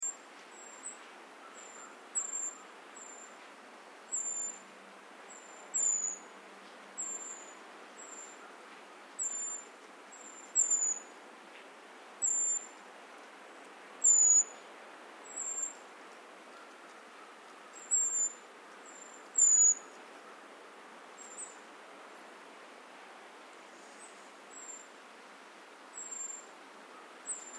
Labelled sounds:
Brown Creeper (Certhia americana)
- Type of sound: call
- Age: juvenile
- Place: Seawall, ME, United States
- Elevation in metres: 5
- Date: 2010-07-16